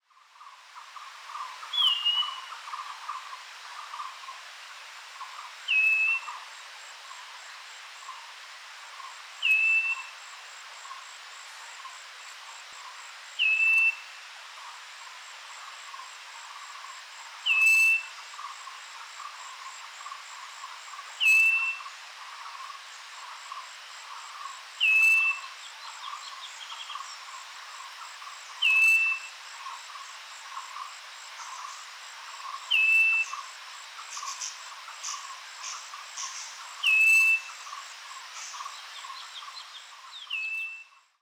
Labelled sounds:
Streaked Wren-Babbler (Gypsophila brevicaudata)
- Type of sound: subsong
- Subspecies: leucosticta
- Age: adult
- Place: Bentong (near Genting Highlands), Pahang, Malaysia
- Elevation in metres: 1300
- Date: 2018-07-28 12:00